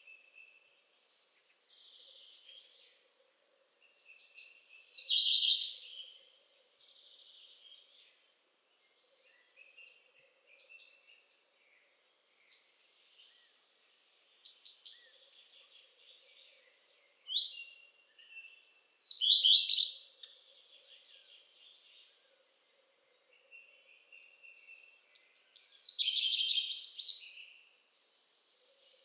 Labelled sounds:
Common Redstart (Phoenicurus phoenicurus)
- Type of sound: song